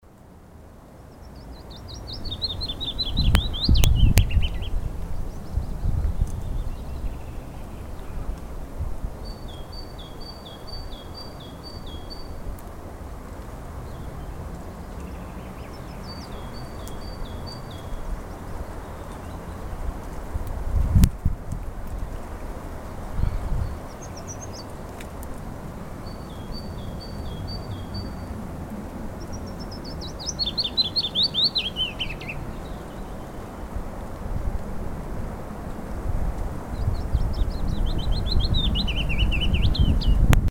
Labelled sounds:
Willow Warbler (Phylloscopus trochilus)
- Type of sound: song
- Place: Eidskog, Hedmark, Norway
- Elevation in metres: 190
- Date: 2016-05-08 13:00